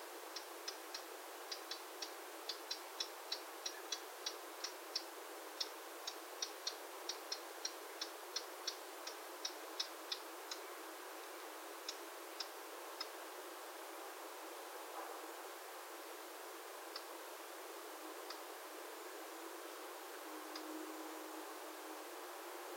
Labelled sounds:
Eurasian Blackcap (Sylvia atricapilla)
- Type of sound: alarm call